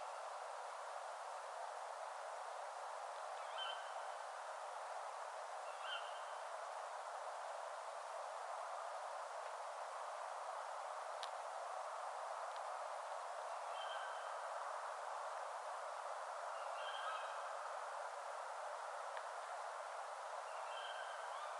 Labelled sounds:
Tawny Owl (Strix aluco)
- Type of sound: call